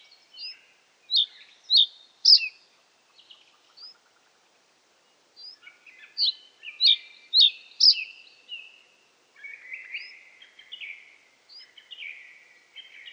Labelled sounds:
Common Reed Bunting (Emberiza schoeniclus)
- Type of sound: song